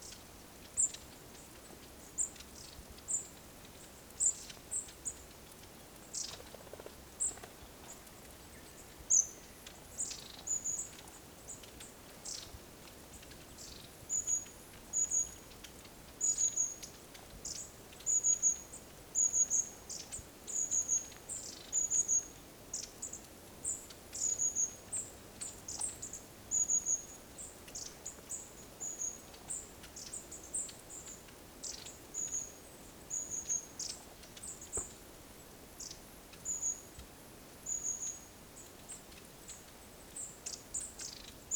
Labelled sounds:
Long-tailed Tit (Aegithalos caudatus)
- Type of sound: call